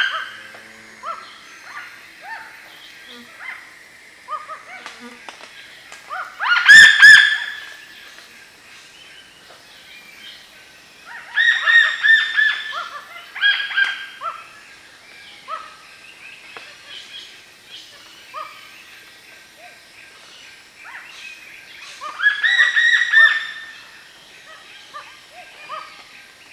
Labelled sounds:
Bushy-crested Hornbill (Anorrhinus galeritus)
- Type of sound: call